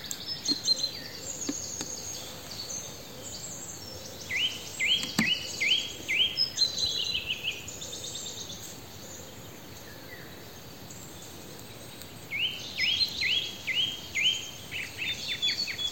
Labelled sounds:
Song Thrush (Turdus philomelos)
- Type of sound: song